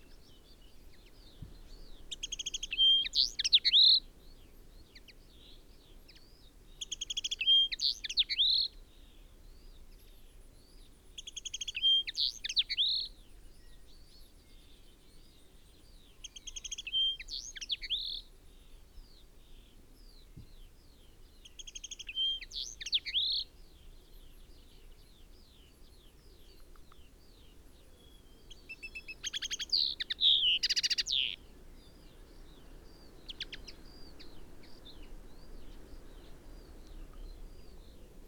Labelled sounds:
Common Linnet (Linaria cannabina)
- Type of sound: song